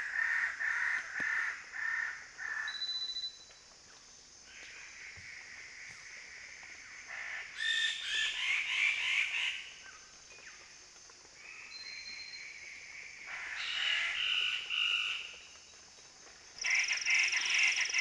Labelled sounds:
Standardwing (Semioptera wallacii)
- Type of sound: song